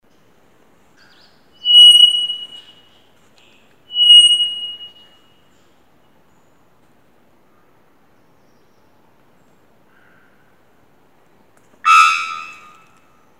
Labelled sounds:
Three-wattled Bellbird (Procnias tricarunculatus)
- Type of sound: call, song
- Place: Monte Verde Cloud Forest Reserve, Costa Rica
- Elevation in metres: 1700
- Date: 2016-07-03 07:00